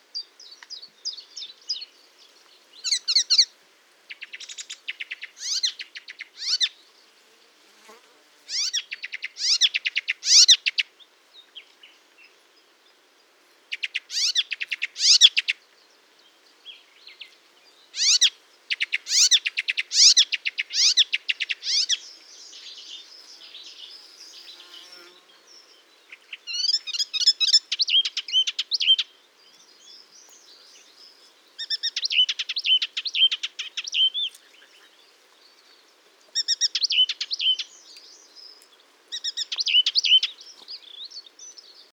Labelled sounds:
Icterine Warbler (Hippolais icterina)
- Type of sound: song